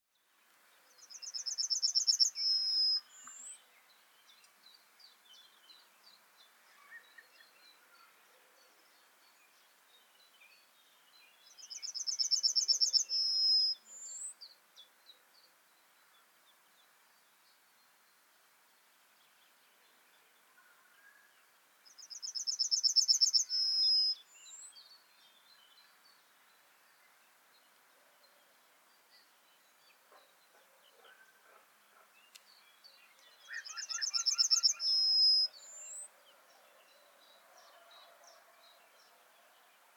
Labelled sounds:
Yellowhammer (Emberiza citrinella)
- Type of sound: song
- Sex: male
- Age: adult
- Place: Kudowa-Zdrój, Powiat kłodzki, Dolnośląskie, Poland
- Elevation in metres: 360
- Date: 2023-05-11 11:00
- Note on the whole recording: cementary with trees and shrubs